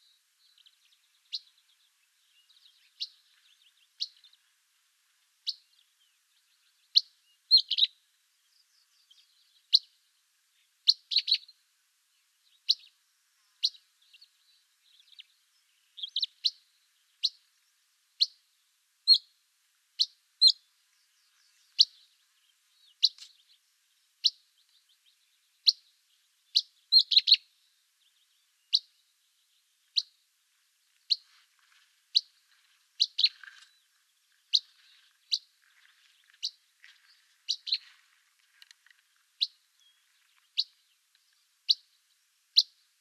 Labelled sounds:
American Dusky Flycatcher (Empidonax oberholseri)